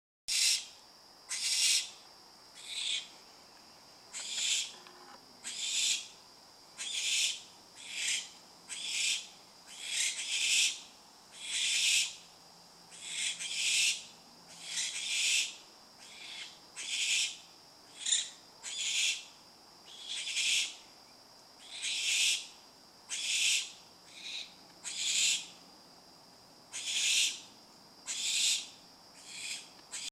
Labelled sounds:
American Barn Owl (Tyto furcata)
- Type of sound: call
- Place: Edgartown, Dukes County, Massachusetts, United States
- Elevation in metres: 0
- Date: 2014-07-30 20:00
- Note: Mating pair of Barn Owls, vocalizing in nest box just before leaving at dusk